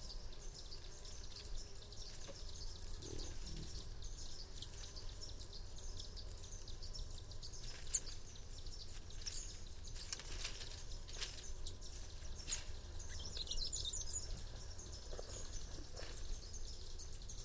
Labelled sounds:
Cinnamon-bellied Flowerpiercer (Diglossa baritula)